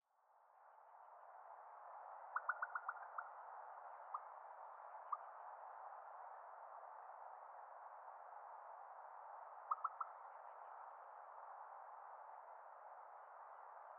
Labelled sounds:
Moustached Turca (Pteroptochos megapodius)
- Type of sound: call, duet
- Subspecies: megapodius
- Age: adult
- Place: Cerro Manquehue, Chile
- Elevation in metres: 1500
- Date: 2020-09-15 11:30